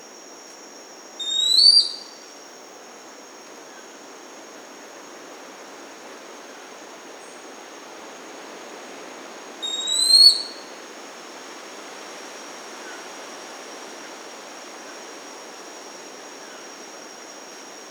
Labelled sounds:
Semiplumbeous Hawk (Leucopternis semiplumbeus)
- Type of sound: call
- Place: Guna Yala, Guna Yala Comarca, Panama
- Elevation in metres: 420
- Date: 2019-02-06 16:30
- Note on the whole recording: immature bird